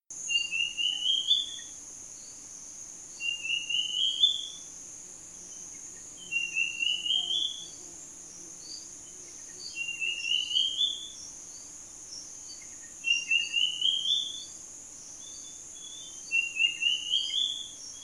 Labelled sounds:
Square-tailed Drongo-Cuckoo (Surniculus lugubris)
- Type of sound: song
- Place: Doi Phu Kha National Park (near Tambon Phu Kha), Amphoe Pua, Chang Wat Nan, Thailand
- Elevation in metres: 1200
- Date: 2021-02-22 14:00